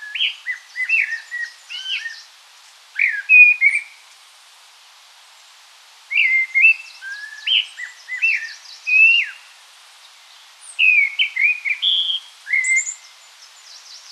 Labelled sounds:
Chinese Thrush (Turdus mupinensis)
- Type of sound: song